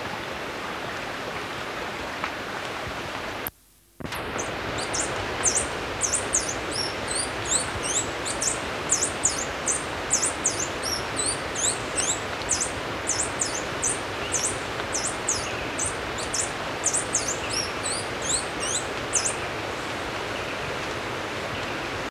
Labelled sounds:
White-tipped Sicklebill (Eutoxeres aquila)
- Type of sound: song